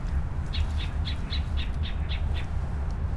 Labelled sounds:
Virginia Rail (Rallus limicola)
- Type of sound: call
- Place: 2 (near Shreveport), Caddo Parish, Louisiana, United States
- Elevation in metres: 50
- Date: 2013-12-14 06:44